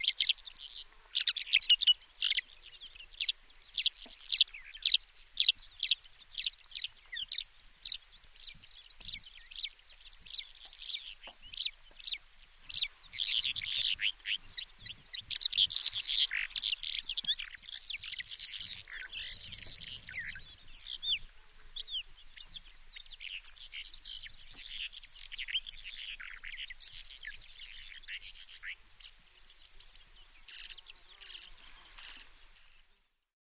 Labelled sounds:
Bimaculated Lark (Melanocorypha bimaculata)
- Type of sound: song